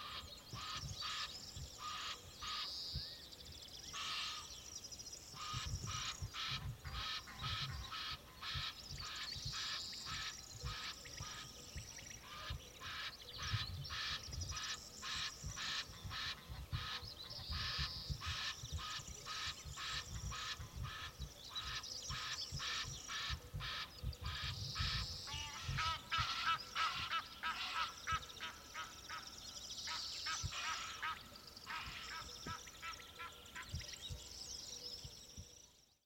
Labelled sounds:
Egyptian Goose (Alopochen aegyptiaca)